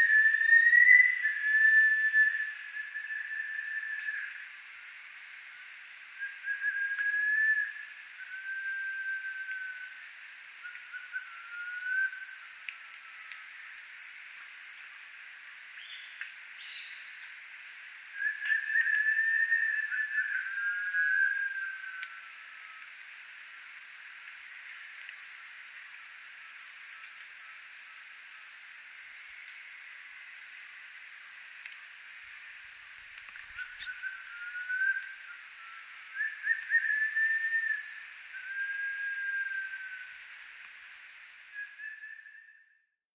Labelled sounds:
Western Striolated Puffbird (Nystalus obamai)
- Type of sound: duet